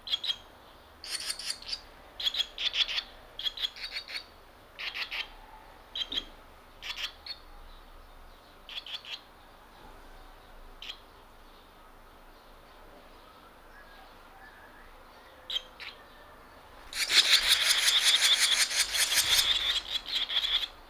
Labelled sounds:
Barn Swallow (Hirundo rustica)
- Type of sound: begging call